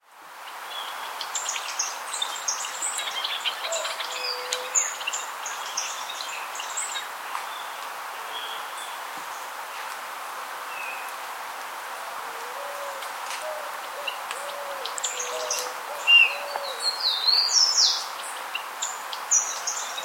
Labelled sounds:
Golden-rumped Euphonia (Chlorophonia cyanocephala)
- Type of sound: call, song
- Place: Eldorado, Mato Grosso do Sul state, Brazil
- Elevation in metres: 340
- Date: 2012-07-08 08:37